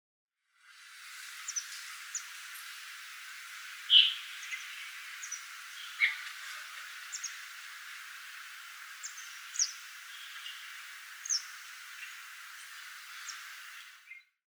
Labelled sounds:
Eastern Yellow Wagtail (Motacilla tschutschensis)
- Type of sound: flight call
- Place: Tianlin Community, Shanghai, China
- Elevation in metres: 10
- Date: 2021-05-02 09:00